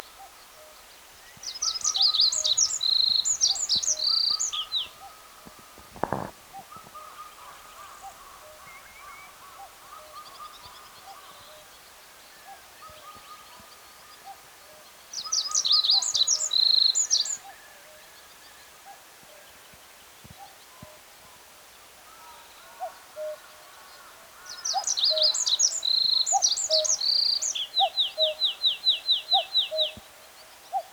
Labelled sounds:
Olive-backed Pipit (Anthus hodgsoni)
- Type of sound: song
- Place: Belogorskiy rayon, Amurskaya oblast', Russian Federation
- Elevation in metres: 170
- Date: 2017-05-30 05:30